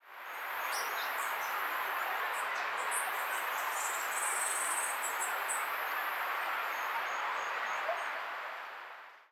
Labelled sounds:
Yellow-throated Bush Tanager (Chlorospingus flavigularis)
- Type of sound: call
- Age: adult
- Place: Otongachi Reserve, Ecuador
- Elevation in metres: 850
- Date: 2023-07-11 16:00